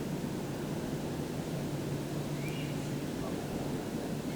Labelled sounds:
Water Rail (Rallus aquaticus)
- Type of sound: nocturnal flight call
- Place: Moeskroen, Henegouwen, Waals Gewest, Belgium
- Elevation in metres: 30
- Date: 2020-05-09 22:02